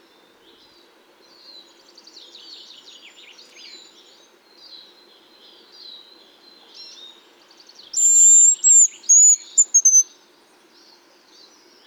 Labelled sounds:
Hazel Grouse (Tetrastes bonasia)
- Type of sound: song